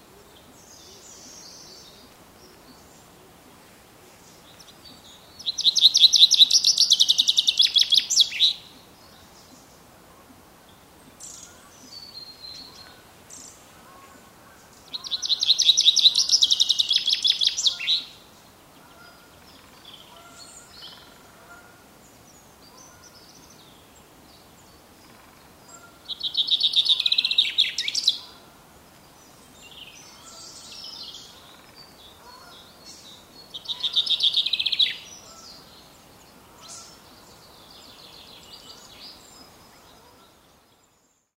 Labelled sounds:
Common Chaffinch (Fringilla coelebs)
- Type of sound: song